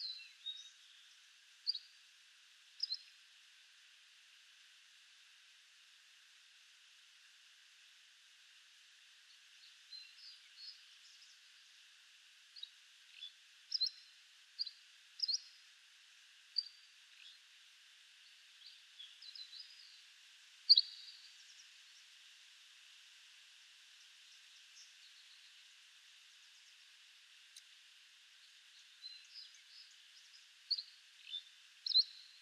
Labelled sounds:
American Dusky Flycatcher (Empidonax oberholseri)